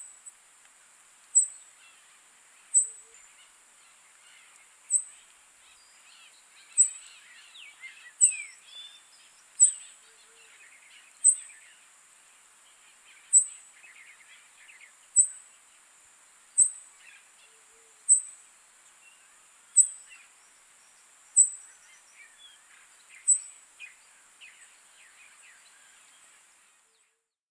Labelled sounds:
Buff-bridled Inca Finch (Incaspiza laeta)
- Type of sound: call